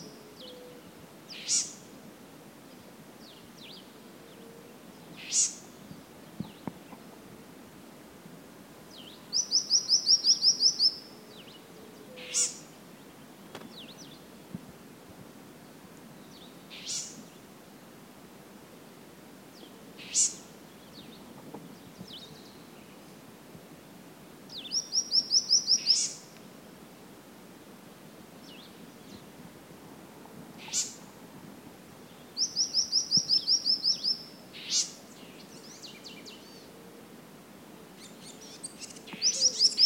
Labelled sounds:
White-browed Gnatcatcher (Polioptila bilineata)
- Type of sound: song